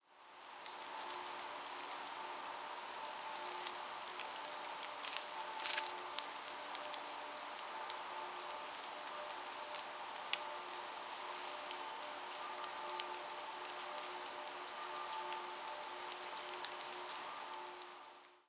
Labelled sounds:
Goldcrest (Regulus regulus)
- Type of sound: call
- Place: Gemeinde Röns (near Röns), Feldkirch, Vorarlberg, Austria
- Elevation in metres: 600
- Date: 2021-11-21 10:30